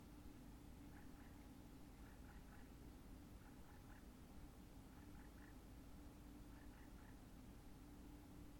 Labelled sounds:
Common Moorhen (Gallinula chloropus)
- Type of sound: nocturnal flight call
- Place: Great Britain (near Nafferton), East Riding of Yorkshire, England, United Kingdom
- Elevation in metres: 10
- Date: 2020-04-05 03:16
- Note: Confirmed as Moorhen